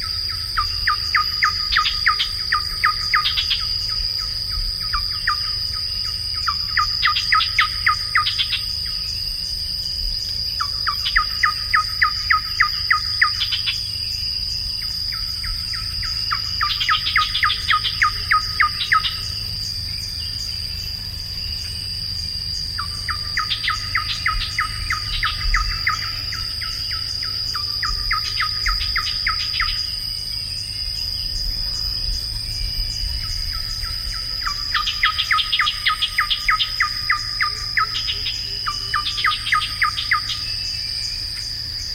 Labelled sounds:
Bold-striped Tit-Babbler (Mixornis bornensis)
- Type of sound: song